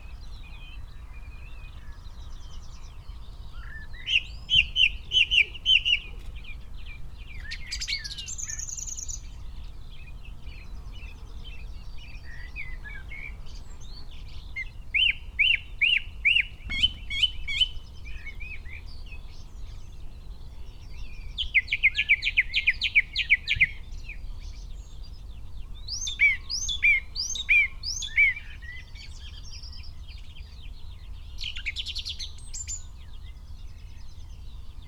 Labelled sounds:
Song Thrush (Turdus philomelos)
- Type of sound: song